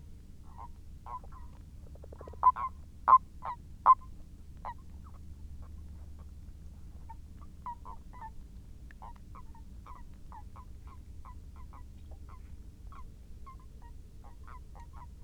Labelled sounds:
Common Toad (Bufo bufo)
- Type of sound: advertisement call